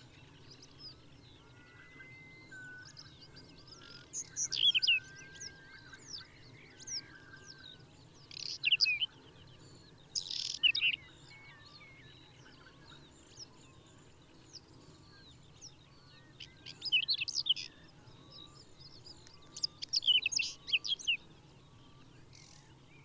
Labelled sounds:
Whinchat (Saxicola rubetra)
- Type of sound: song